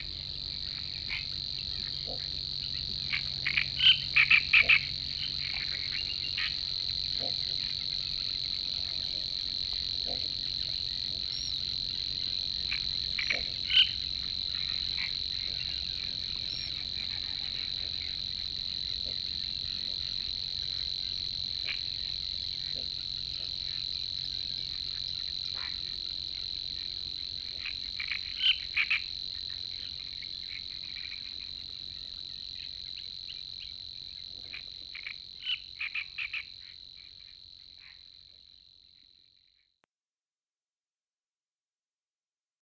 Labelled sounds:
Great Reed Warbler (Acrocephalus arundinaceus)
- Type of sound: song